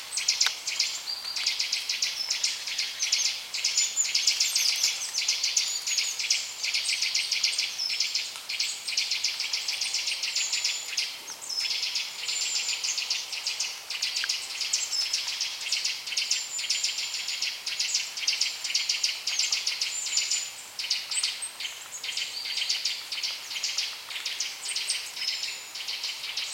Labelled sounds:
Eurasian Nuthatch (Sitta europaea)
- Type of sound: call
- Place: Hesse (near Riedstadt), Darmstadt, Hessen, Germany
- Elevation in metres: 90
- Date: 2017-01-15 10:30